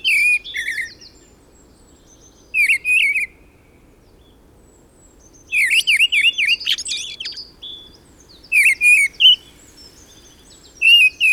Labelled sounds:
Mistle Thrush (Turdus viscivorus)
- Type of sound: song